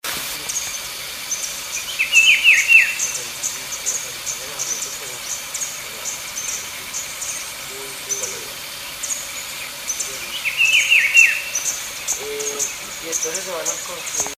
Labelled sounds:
Black-billed Peppershrike (Cyclarhis nigrirostris)
- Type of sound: song
- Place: Reserva Rio Blanco, Aguas de Manizales, Manizales, Colombia
- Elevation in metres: 2600
- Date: 2016-10-25 06:30
- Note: Foraging about 80ft up in a huge tree directly above me. A bit of human voices at the end of the recording. Amplified with Audacity. **Originally uploaded as Brown-capped Vireo, but subsequent review made me realize I had misidentified it. Changed to BB Peppershrike on 20/09/19